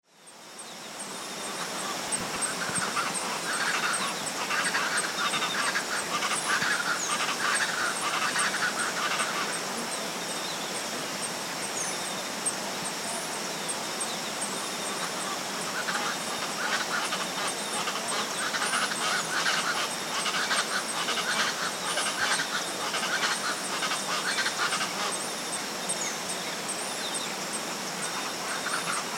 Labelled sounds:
Speckled Chachalaca (Ortalis guttata)
- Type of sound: song
- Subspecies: guttata
- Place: ACP Amuicha Entza, Zamora, Zamora Chinchipe, Ecuador
- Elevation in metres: 1500
- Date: 2013-12-22 06:30